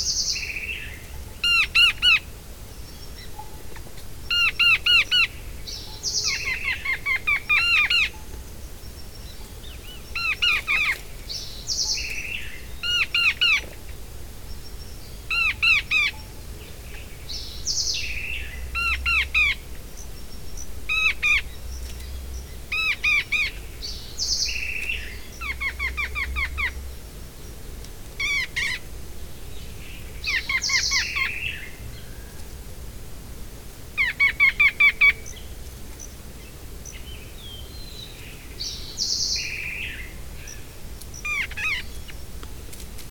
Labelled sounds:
Black-bellied Antwren (Formicivora melanogaster)
- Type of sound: call